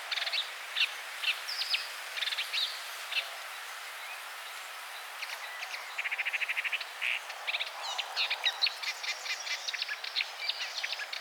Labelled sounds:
Marsh Warbler (Acrocephalus palustris)
- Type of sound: song